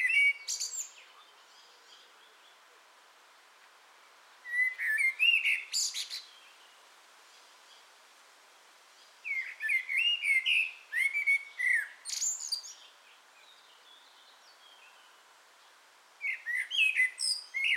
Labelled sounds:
Common Blackbird (Turdus merula)
- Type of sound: song